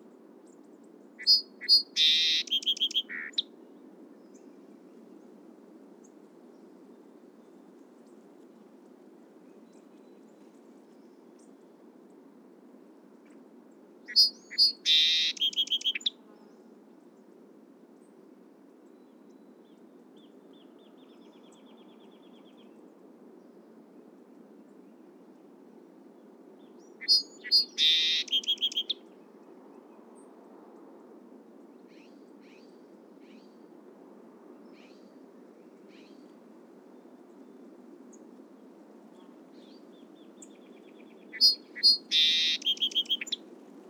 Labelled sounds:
Song Sparrow (Melospiza melodia)
- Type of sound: song